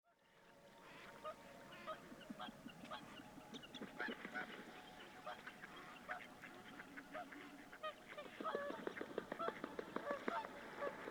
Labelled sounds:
Whooper Swan (Cygnus cygnus)
- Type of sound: call
- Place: Ryholm, Västra Götaland, Sweden
- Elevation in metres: 100
- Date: 2018-05-02 21:21